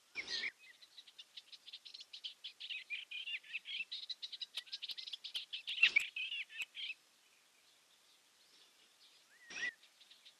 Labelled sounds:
Eastern Olivaceous Warbler (Iduna pallida)
- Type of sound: song